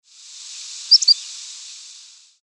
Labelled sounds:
Yellow-bridled Finch (Melanodera xanthogramma)
- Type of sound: song
- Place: PN Nahuel Huapi, Rio Negro, Argentina
- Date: 2002-07-02